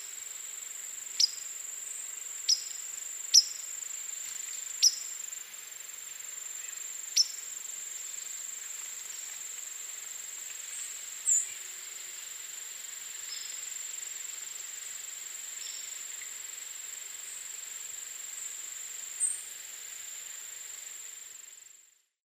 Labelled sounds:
White-throated Sparrow (Zonotrichia albicollis)
- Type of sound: call